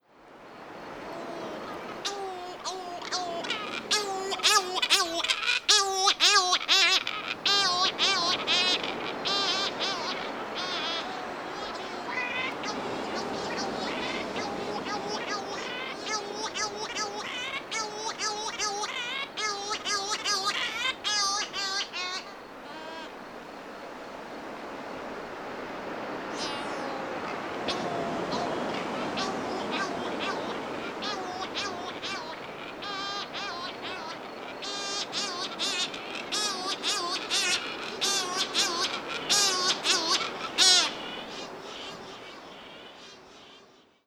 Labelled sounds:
Cory's Shearwater (Calonectris borealis)
- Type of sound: flight call
- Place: Povoação, São Miguel, Açores, Portugal
- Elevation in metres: 1
- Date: 2015-07-06 23:30